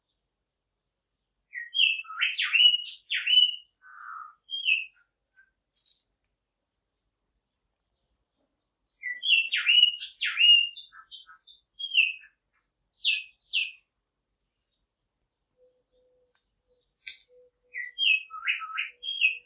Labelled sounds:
Blue Mockingbird (Melanotis caerulescens)
- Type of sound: song
- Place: Chapala, Jalisco, Mexico
- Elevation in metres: 2300
- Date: 2023-07-12 06:00